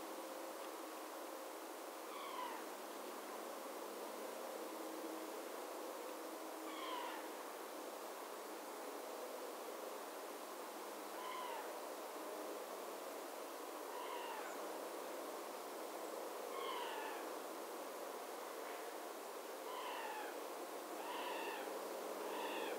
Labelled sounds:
Eurasian Jay (Garrulus glandarius)
- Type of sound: call